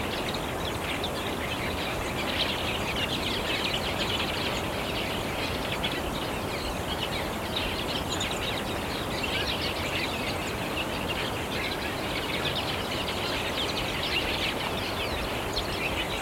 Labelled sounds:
Black-and-white Seedeater (Sporophila luctuosa)
- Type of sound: song
- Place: Zamora-Chinchipe: camp on Ventanilla-Christopher Parson trail, Reserva Tapichalaca, Ecuador
- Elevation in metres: 2550
- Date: 2005-09-20 12:00